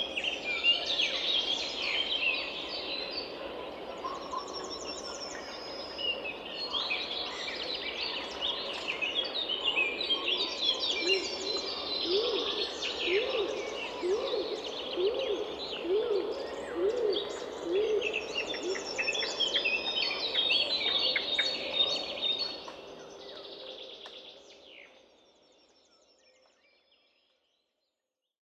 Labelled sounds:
Stock Dove (Columba oenas)
- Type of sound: song